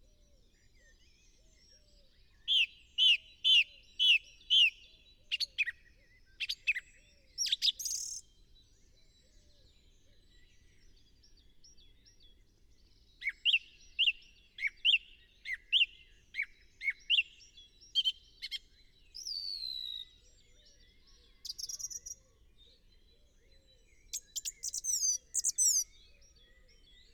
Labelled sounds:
Song Thrush (Turdus philomelos)
- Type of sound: song